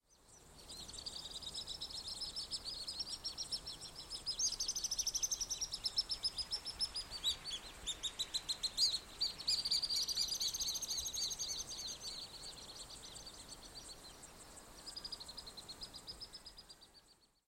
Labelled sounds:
Alpine Swift (Tachymarptis melba)
- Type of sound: flight call
- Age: juvenile
- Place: God's Window, Grasskop, South Africa
- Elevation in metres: 1700
- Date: 2017-04-06 07:00
- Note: 'Screaming party' of 20+ over the escarpment as air warmed up 1 hr after dawn with much larger numbers of African Black Swift